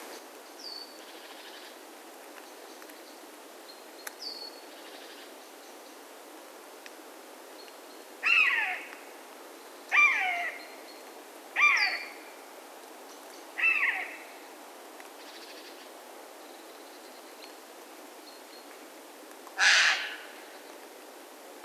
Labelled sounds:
Eurasian Jay (Garrulus glandarius)
- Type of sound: call
- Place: Augsburg, Haunstetten-Ost, Siebentischwald, Germany
- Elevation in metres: 500
- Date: 2016-01-01 08:30
- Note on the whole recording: "buzzard call & Rätschen" - in mixed forest -- sound was trapped